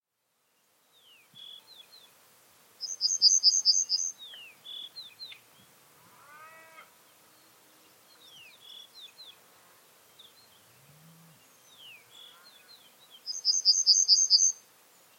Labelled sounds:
Pine Bunting (Emberiza leucocephalos)
- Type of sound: song
- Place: Tunka wetlands, Tunkinsky District, Buryatia, Russian Federation
- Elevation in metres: 750
- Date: 2019-06-08 18:30